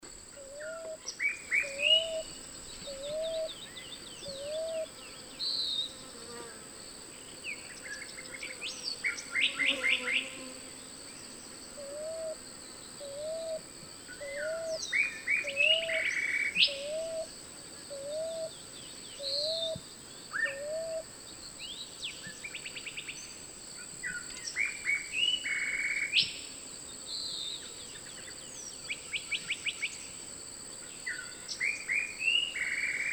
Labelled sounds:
Common Ground Dove (Columbina passerina)
- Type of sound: song
- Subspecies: pallescens
- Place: Road to Santa Rosa at km 243 on Hwy 16, Sonora, Mexico
- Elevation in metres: 900
- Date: 2013-08-17 07:27